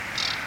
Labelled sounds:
Baillon's Crake (Zapornia pusilla)
- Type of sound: call
- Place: Hensies, Hainaut, Wallonie, Belgium
- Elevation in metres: 20
- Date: 2019-06-28 02:00
- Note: Recorded two times during monitoring of the first nesting proven of Baillon's Crake in Wallonia. EM172 + ZOOM H5. HP Filter 1000Hz, -6dB. Continuous recording all the night